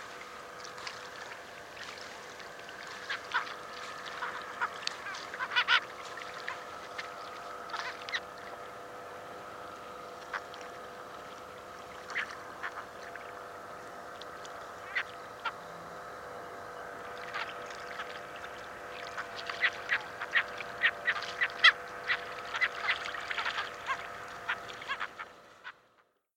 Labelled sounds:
Slender-billed Gull (Chroicocephalus genei)
- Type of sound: call